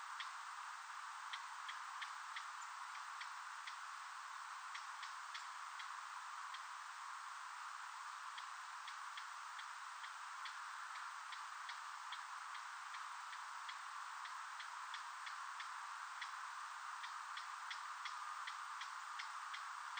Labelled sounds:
Eurasian Blackcap (Sylvia atricapilla)
- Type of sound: call